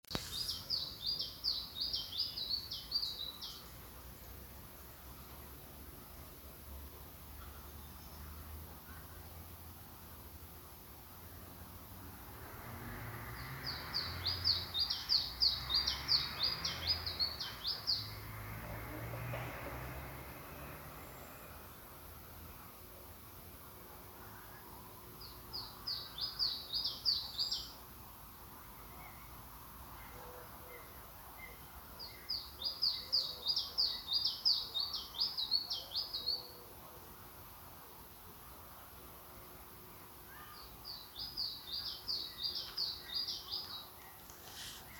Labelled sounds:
Common Chiffchaff (Phylloscopus collybita)
- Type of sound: song
- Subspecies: tristis
- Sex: male
- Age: adult, uncertain
- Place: Gamla kyrkogården, Malmö, Malmö Municipality, Skåne län, Sweden
- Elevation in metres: 5
- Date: 2020-06-15 19:20
- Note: Same bird as in XC567256, XC567257, and XC567004, XC567005, XC567006